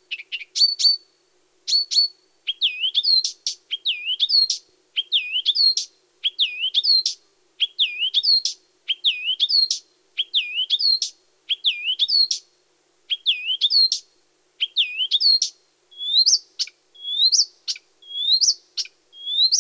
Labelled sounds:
Blyth's Reed Warbler (Acrocephalus dumetorum)
- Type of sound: song